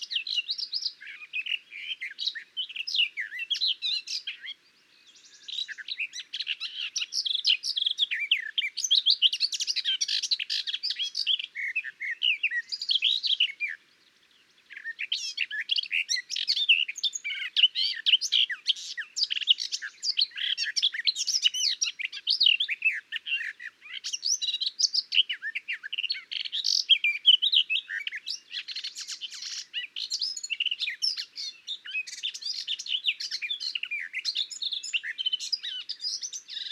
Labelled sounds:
Garden Warbler (Sylvia borin)
- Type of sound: song